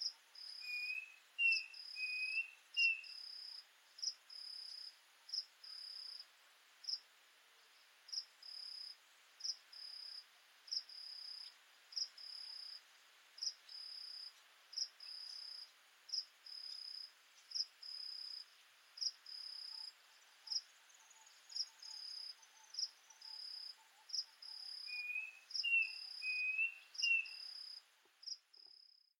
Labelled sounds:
Klaas's Cuckoo (Chrysococcyx klaas)
- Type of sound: song